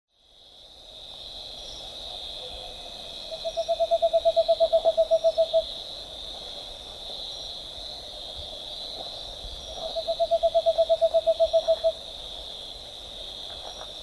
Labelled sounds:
Whiskered Screech Owl (Megascops trichopsis)
- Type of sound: call
- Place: Perquín, Departamento de La Paz, El Salvador
- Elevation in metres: 1100
- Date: 2007-03-15 20:00
- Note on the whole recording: Two call types here by same bird. First call type is the longer trill and second call type is typical morse-code call. Btw, the coordinates for this bird are estimated since this was uploaded many years later and I don't recall the specific site, but it was somewhere close to estimated spot